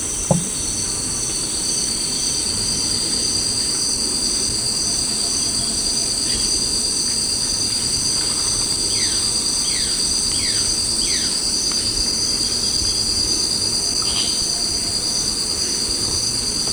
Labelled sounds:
Masked Tityra (Tityra semifasciata)
- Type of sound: song